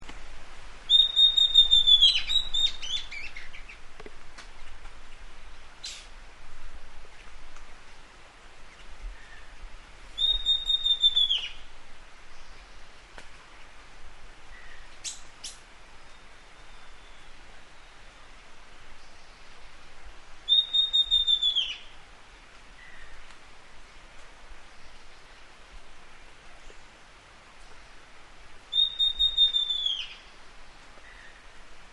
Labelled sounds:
Southern Chestnut-tailed Antbird (Sciaphylax hemimelaena)
- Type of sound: song
- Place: Manu Learning Center, Madre de Dios, Peru
- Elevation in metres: 500
- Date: 2011-06-28 07:27
- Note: Typical, natural song (duet). Under 'friaje' conditions, cool and cloudy and temps in the low 60s F (~16 C)